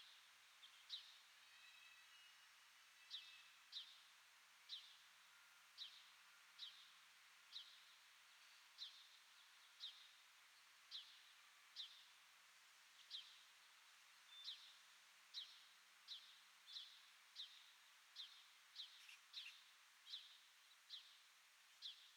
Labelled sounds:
House Sparrow (Passer domesticus)